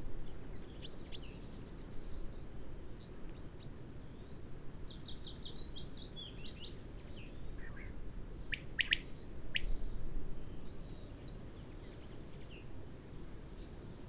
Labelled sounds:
Common Quail (Coturnix coturnix)
- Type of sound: call